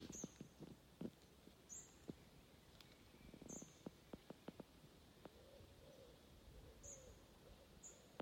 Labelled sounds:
Hawfinch (Coccothraustes coccothraustes)
- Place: Värmdö, Stockholms län, Sweden
- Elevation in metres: 30
- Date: 2021-07-12 19:21
- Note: Clear-felled area with big pines on rocky ground